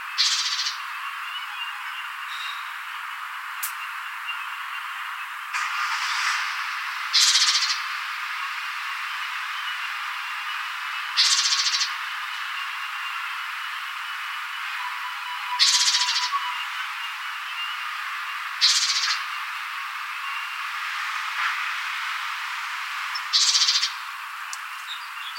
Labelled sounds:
Great Tit (Parus major)
- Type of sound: alarm call